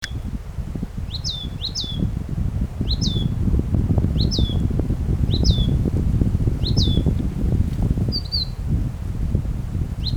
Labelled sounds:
Yellow-bellied Tit (Pardaliparus venustulus)
- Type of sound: song
- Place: Shkotovskiy rayon, Primorskiy kray, Russian Federation
- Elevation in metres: 360
- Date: 2016-07-19 08:00